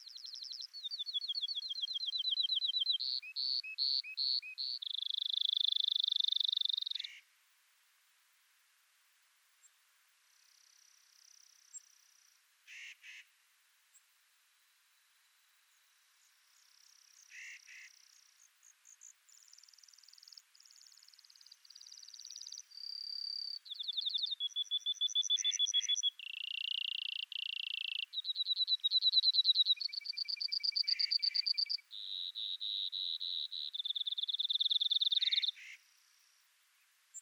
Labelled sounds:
Brewer's Sparrow (Spizella breweri)